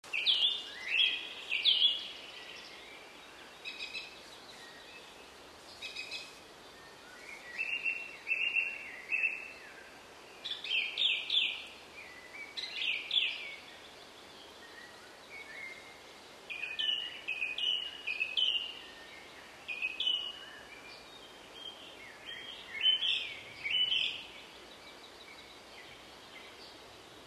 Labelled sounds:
Song Thrush (Turdus philomelos)
- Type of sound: song
- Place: Inowłódz, Dolina Pilicy, Poland
- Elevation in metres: 180
- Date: 2012-06-07 18:57